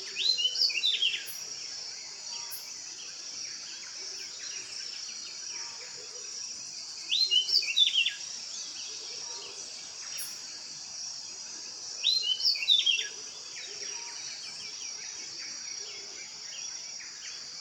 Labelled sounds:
Rufous-breasted Wren (Pheugopedius rutilus)
- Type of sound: song